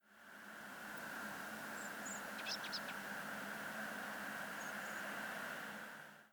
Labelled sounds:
Common Blackbird (Turdus merula)
- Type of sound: flight call
- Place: Tychy Hetmańska (near Tychy), Tychy, śląskie, Poland
- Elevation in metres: 260
- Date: 2019-10-19 22:16